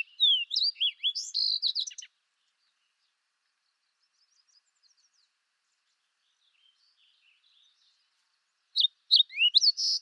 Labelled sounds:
Slate-colored Fox Sparrow (Passerella schistacea)
- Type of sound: song